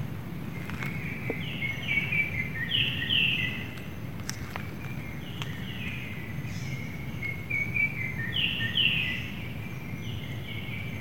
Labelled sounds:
Philippine Bulbul (Hypsipetes philippinus)
- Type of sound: song